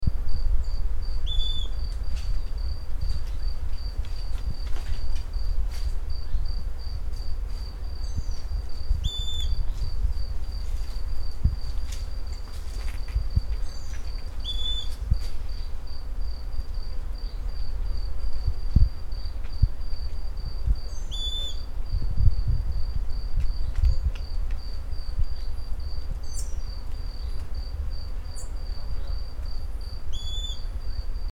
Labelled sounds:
Western Wood Pewee (Contopus sordidulus)
- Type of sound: call
- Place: Finca Costa Rica, Amalfi, Antioquia, Colombia
- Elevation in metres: 1800
- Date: 2008-02-07 11:05